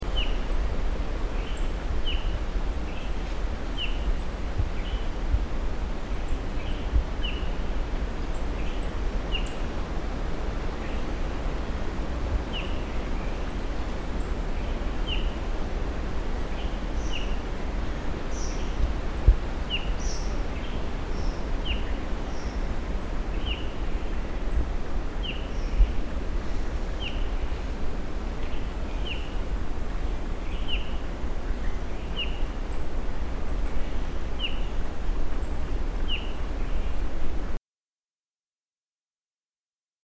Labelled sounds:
Guatemalan Tyrannulet (Zimmerius vilissimus)
- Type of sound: song
- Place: Mexico, Chiapas El Triunfo
- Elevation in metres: 1700
- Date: 2012-02-27